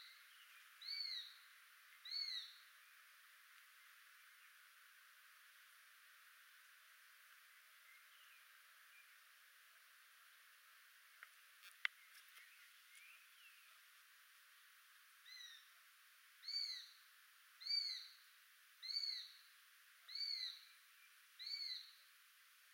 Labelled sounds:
Eurasian Sparrowhawk (Accipiter nisus)